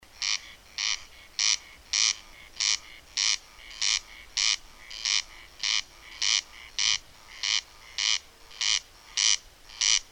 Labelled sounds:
Corn Crake (Crex crex)
- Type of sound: song
- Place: Kissing swamp near Stream Village (bagno Całowanie w pobliżu wsi Pokok), Poland
- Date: 2012-06-22 0:14